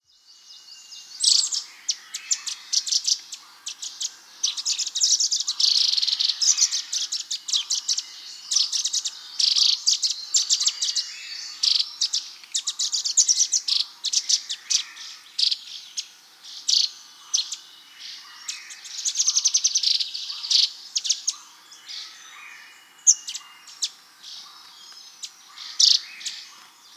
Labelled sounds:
Rufous-winged Fulvetta (Schoeniparus castaneceps)
- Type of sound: call
- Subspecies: castaneceps
- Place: Doi Inthanon National Park, Summit, Thailand
- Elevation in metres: 2500
- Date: 2021-03-26 06:55